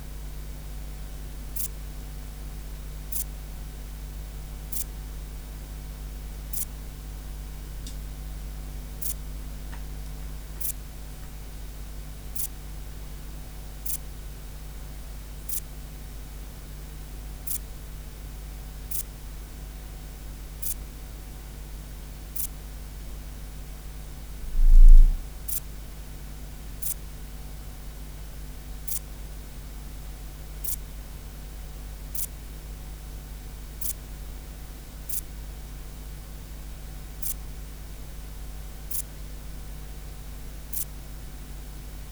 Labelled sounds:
Maquis Bush-cricket (Rhacocleis silvestrii)
- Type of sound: calling song